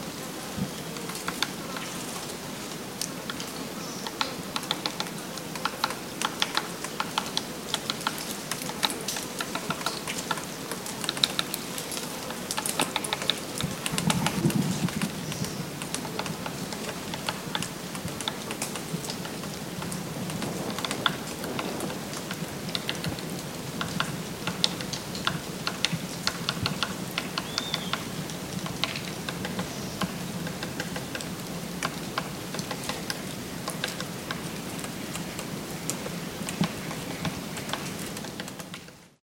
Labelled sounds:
Ecuadorian Piculet (Picumnus sclateri)
- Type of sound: drumming